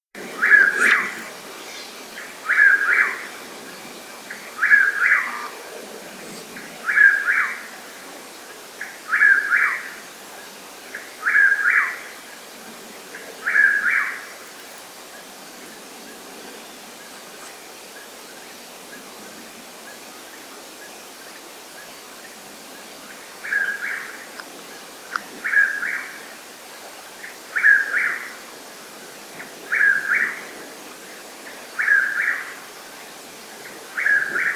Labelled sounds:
Chuck-will's-widow (Antrostomus carolinensis)
- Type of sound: song
- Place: Sharonville State Game Area, Norvell Township, Jackson, Michigan, United States
- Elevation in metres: 300
- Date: 2012-05-10 21:00